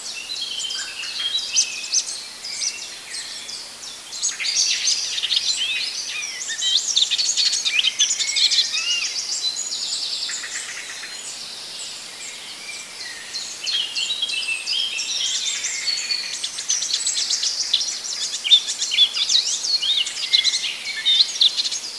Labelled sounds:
Icterine Warbler (Hippolais icterina)